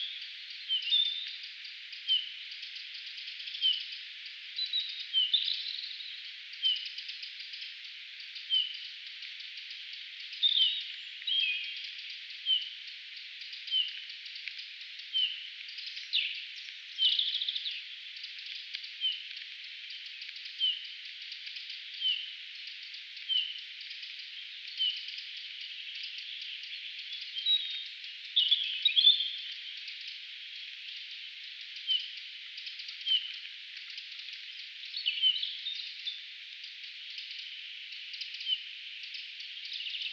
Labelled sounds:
Eurasian Bullfinch (Pyrrhula pyrrhula)
- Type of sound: call
- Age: adult
- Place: Béruges, Vienne, Nouvelle-Aquitaine, France
- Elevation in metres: 140
- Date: 2020-04-05 12:42